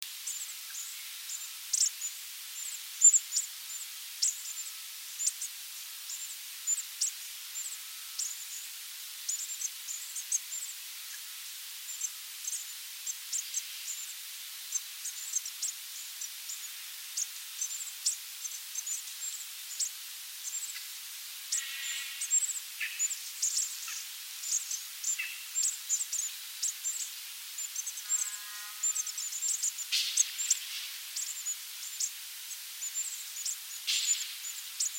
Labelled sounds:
American Bushtit (Psaltriparus minimus)
- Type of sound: call
- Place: Willamette Bluff, North Portland, Multnomah County, Oregon, United States
- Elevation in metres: 50
- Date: 2019-01-04 11:37